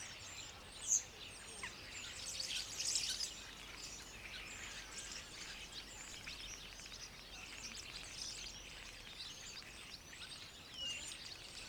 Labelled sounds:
Common Starling (Sturnus vulgaris)
- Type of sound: call